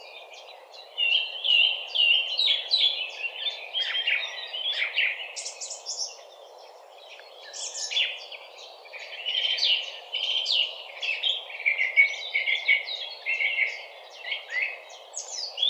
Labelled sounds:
Song Thrush (Turdus philomelos)
- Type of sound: song